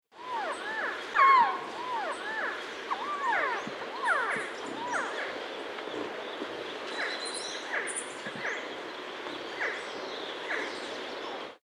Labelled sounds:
Resplendent Quetzal (Pharomachrus mocinno)
- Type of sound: call
- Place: Mirador de Quetzales, km70 Cerro de la Muerte, San José, Costa Rica
- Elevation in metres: 2750
- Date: 2010-03-17 15:10